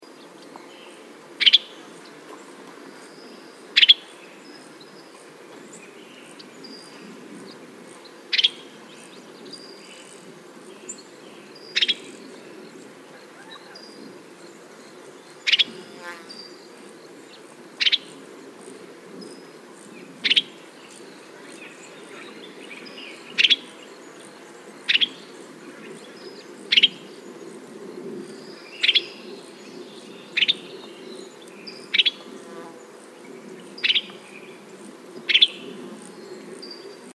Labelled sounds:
Western Tanager (Piranga ludoviciana)
- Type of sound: call
- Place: Sand Creek Rd, Colusa County, California, United States
- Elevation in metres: 170
- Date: 2024-04-25 09:28